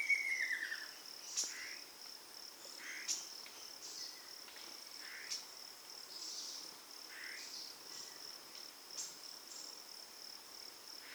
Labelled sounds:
Spot-breasted Antvireo (Dysithamnus stictothorax)